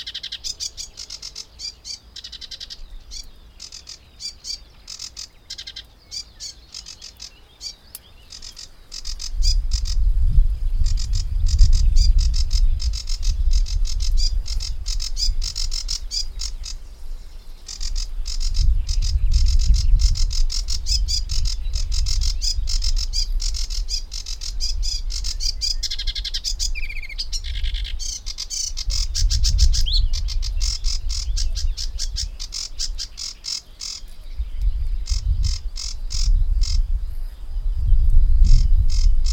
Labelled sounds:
Sedge Warbler (Acrocephalus schoenobaenus)
- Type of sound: song